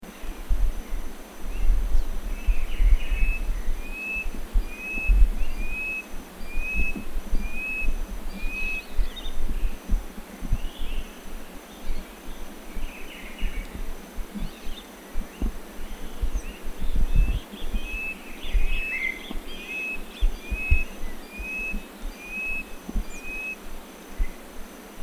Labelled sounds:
White-bellied Seedeater (Sporophila leucoptera)
- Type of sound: song
- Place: Cedro - Santa Cruz Cabrália, Bahia, Brazil
- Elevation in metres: 170
- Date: 2012-10-19 07:00
- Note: FNJV 30031 - Casa da Floresta